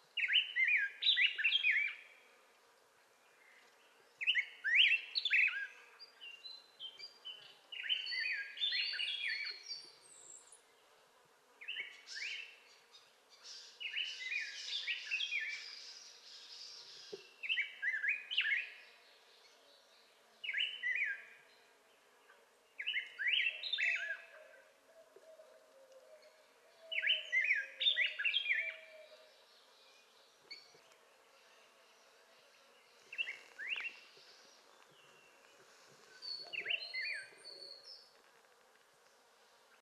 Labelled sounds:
Yellow Grosbeak (Pheucticus chrysopeplus)
- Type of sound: song